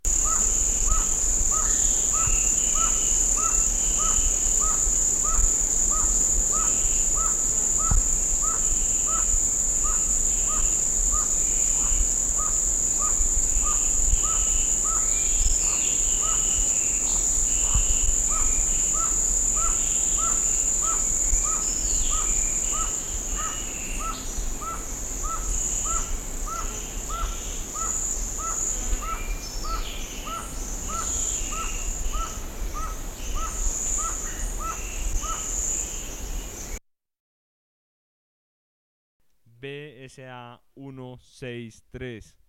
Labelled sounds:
Crimson-rumped Toucanet (Aulacorhynchus haematopygus)
- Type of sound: song
- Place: Territorio Kofán, Ipiales, Nariño, Colombia
- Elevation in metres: 800